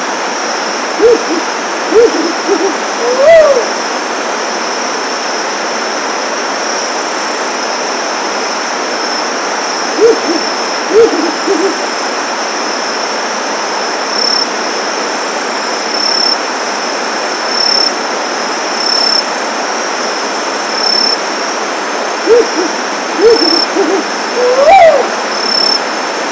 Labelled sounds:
African Wood Owl (Strix woodfordii)
- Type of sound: song
- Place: Mafuta_camp_site_forest_edge_near_Mafuta_village_South_Ukingu_(aka_Nguru)_Tanzania, Tanzania
- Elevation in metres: 603
- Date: 2021-08-15 19:25